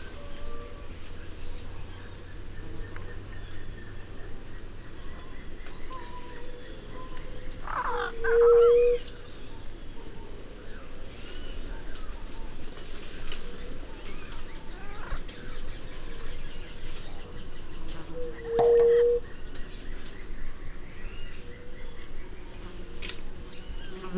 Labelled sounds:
White-tipped Dove (Leptotila verreauxi)
- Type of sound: song